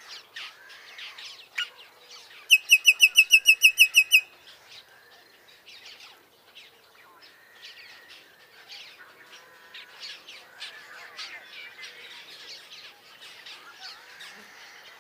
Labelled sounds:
Great-tailed Grackle (Quiscalus mexicanus)